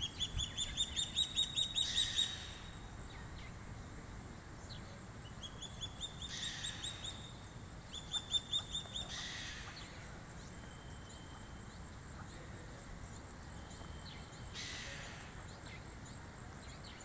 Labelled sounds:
Gabar Goshawk (Micronisus gabar)
- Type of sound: call